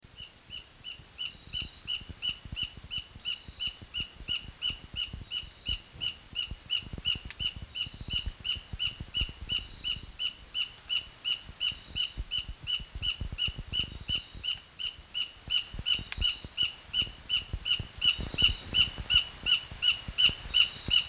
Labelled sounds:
Choco Tapaculo (Scytalopus chocoensis)
- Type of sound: song
- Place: Narino; El Pangan Nature Reserve, near Junin, Colombia
- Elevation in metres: 550
- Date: 2008-02-22
- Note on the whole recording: Previously published on AVoCet as AV10394. Certainty: 100%. ID determined by: not specifically indicated; recordist normally sees birds recorded and indicates if any question; matches XC cuts. Response to playback. GPS: wikimapia. response to playback